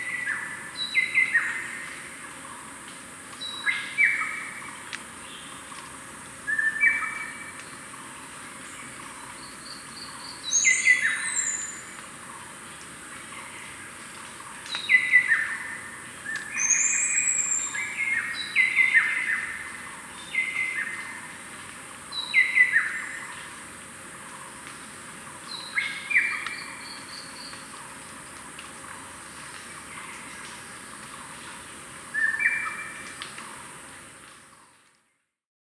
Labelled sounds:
Lesser Racket-tailed Drongo (Dicrurus remifer)
- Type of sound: call